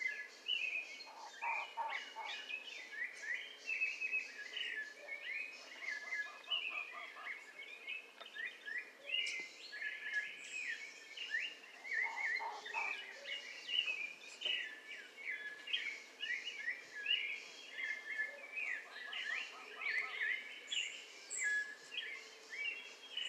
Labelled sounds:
White-throated Thrush (Turdus assimilis)
- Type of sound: song